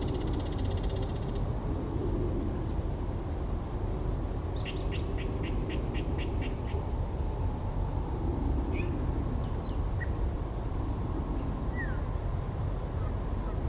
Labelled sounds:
Yellow-breasted Chat (Icteria virens)
- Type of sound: song